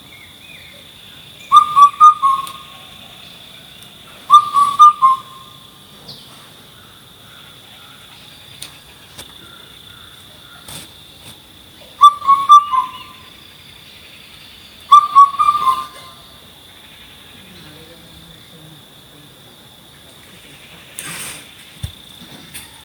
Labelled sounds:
Indian Cuckoo (Cuculus micropterus)
- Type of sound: call